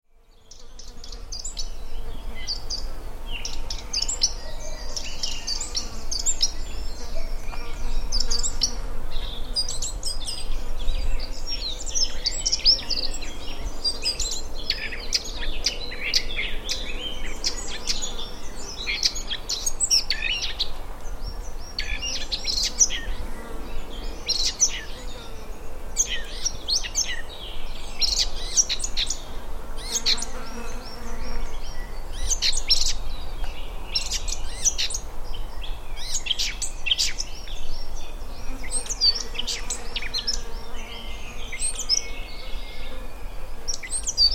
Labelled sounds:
Eurasian Blackcap (Sylvia atricapilla)
- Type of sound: subsong
- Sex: male
- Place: Fraga de Quiroga, Catasós, Lalín, Galicia, Spain
- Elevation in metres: 650
- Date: 2021-03-27 17:00
- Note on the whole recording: Series of squeaks and scratchy notes . Long song ?